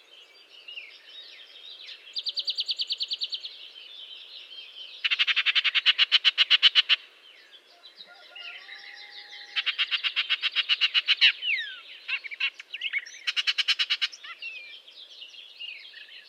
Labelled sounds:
Bullock's Oriole (Icterus bullockii)